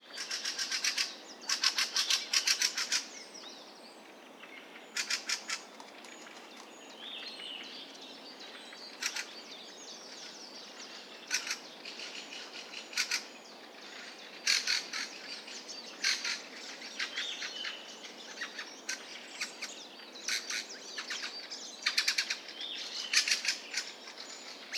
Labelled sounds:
Fieldfare (Turdus pilaris)
- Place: Tromsø, Tromsø, Troms og Finnmark, Norway
- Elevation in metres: 30
- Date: 2023-05-15 00:30